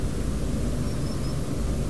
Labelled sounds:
Common Sandpiper (Actitis hypoleucos)
- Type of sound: nocturnal flight call
- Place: Home, Highland Council, Scotland, United Kingdom
- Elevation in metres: 70
- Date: 2020-05-17 01:00